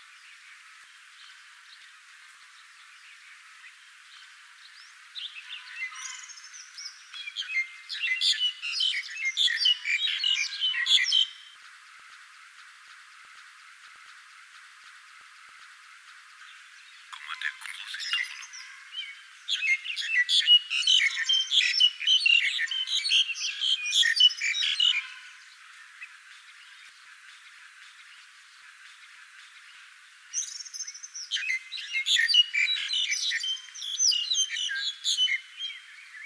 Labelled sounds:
Black-collared Starling (Gracupica nigricollis)
- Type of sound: song